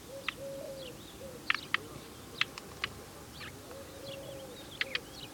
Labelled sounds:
Common Nightingale (Luscinia megarhynchos)
- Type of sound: call
- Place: Province de Boulemane, Fès-Meknès, Morocco
- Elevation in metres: 950
- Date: 2020-03-28 10:00